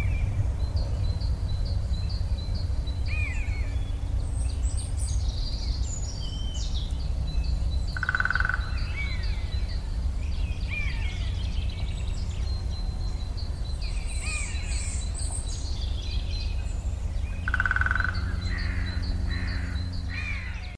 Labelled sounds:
Great Spotted Woodpecker (Dendrocopos major)
- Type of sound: drumming